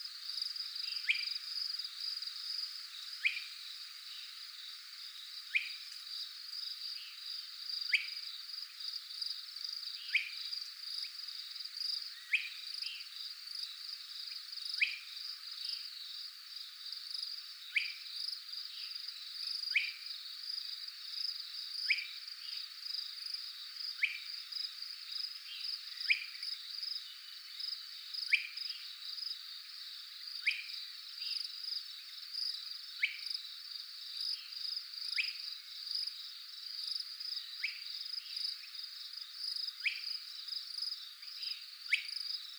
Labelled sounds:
Brown-crested Flycatcher (Myiarchus tyrannulus)
- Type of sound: call